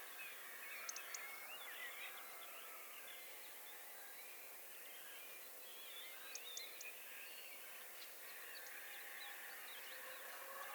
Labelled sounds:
Common Blackbird (Turdus merula)